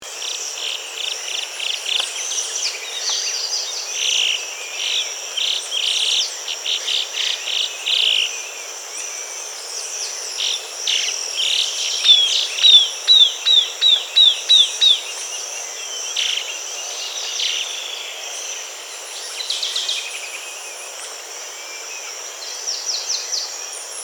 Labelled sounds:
Grey-breasted Martin (Progne chalybea)
- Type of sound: song
- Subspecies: chalybea
- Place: Humedal del Yalare, Esmeraldas, Ecuador
- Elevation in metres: 30
- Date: 2008-01-18 09:00